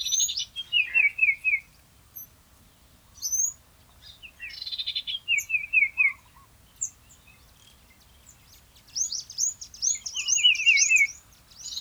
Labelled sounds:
Common Iora (Aegithina tiphia)
- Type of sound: song